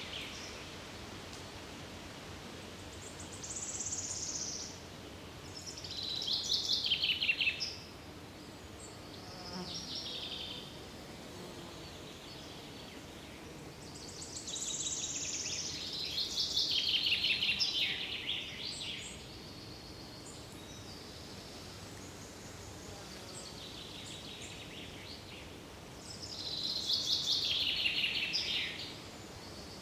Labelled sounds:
Common Chaffinch (Fringilla coelebs)
- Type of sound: song